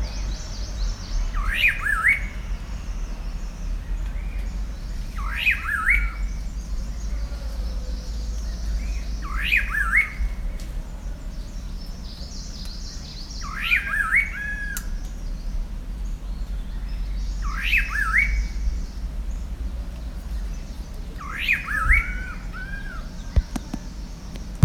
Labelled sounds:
Silver-eared Laughingthrush (Trochalopteron melanostigma)
- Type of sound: song